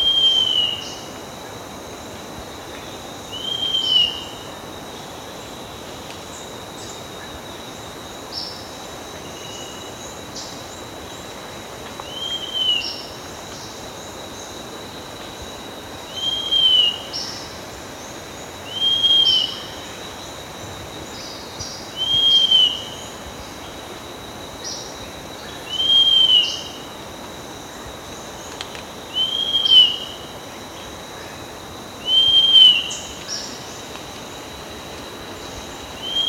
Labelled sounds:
Tawny-crowned Greenlet (Tunchiornis ochraceiceps)
- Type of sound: song